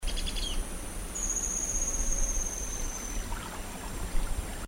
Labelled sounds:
White-wedged Piculet (Picumnus albosquamatus)
- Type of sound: song
- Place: Cafelândia, São Paulo, Brazil
- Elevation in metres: 480
- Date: 2011-06-25 17:00